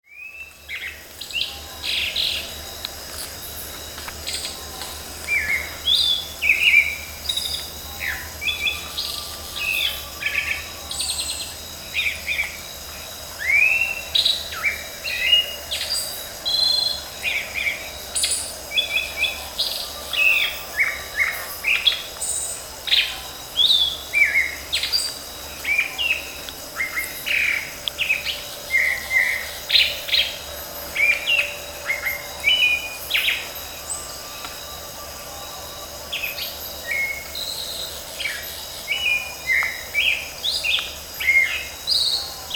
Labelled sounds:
Hauxwell's Thrush (Turdus hauxwelli)
- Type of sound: canto
- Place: Fazenda Experimental Catuaba, Brazil
- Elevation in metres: 220
- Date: 2018-07-16 18:55